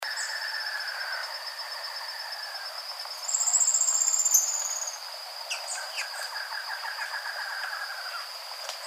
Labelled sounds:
Greyish Piculet (Picumnus granadensis)
- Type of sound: song
- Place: Dapa, Valle del Cauca, Colombia
- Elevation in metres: 1600
- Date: 2007-06-03 07:43